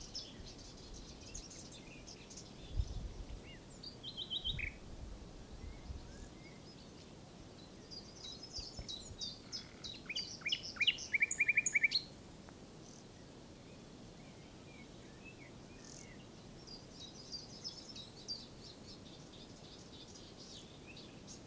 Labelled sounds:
Common Nightingale (Luscinia megarhynchos)